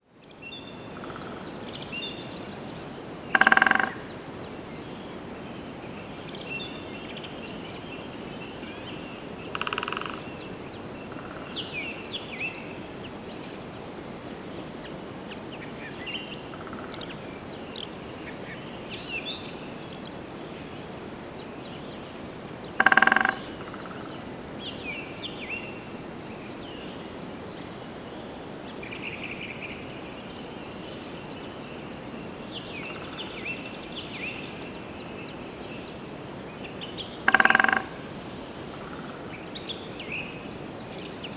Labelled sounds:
Great Spotted Woodpecker (Dendrocopos major)
- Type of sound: alarm call, drumming, duet
- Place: Väänikvere, Tartu, Tartu County, Estonia
- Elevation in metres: 60
- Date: 2022-04-13 07:00